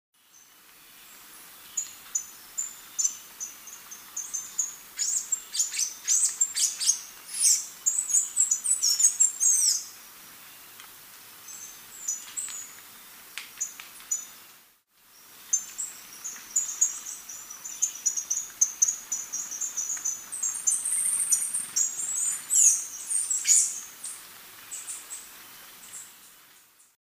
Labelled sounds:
Black-chinned Mountain Tanager (Anisognathus notabilis)
- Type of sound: call, song
- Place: Esmeraldas: San Vicente Alto, Cordillera de Lachas, Cotacachi-Cayapas Ecological Reserve, Ecuador
- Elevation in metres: 1750